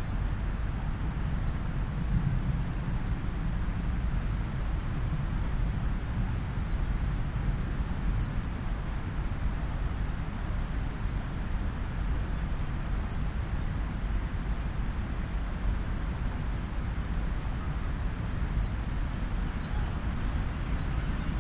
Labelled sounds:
Common Reed Bunting (Emberiza schoeniclus)
- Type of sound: call